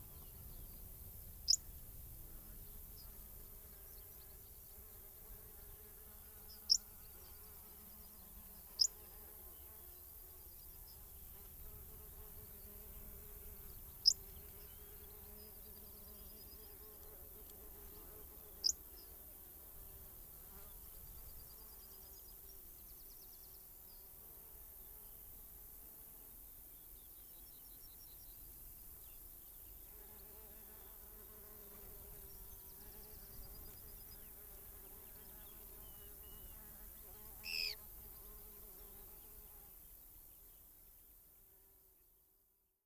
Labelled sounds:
Corn Bunting (Emberiza calandra)